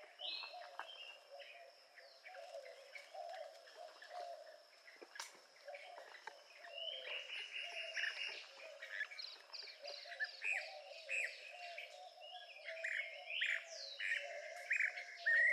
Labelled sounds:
Brown-crested Flycatcher (Myiarchus tyrannulus)